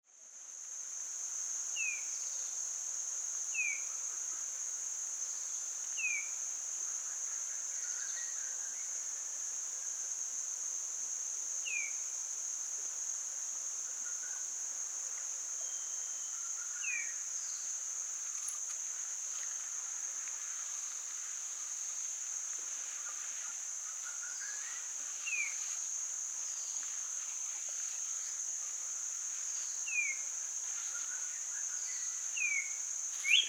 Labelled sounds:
Slender-billed Greenbul (Stelgidillas gracilirostris)
- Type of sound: call, song
- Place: Sempaya, Semuliki National Park, Bundibugyo, Western Region, Uganda
- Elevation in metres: 700
- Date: 2015-03-08 09:17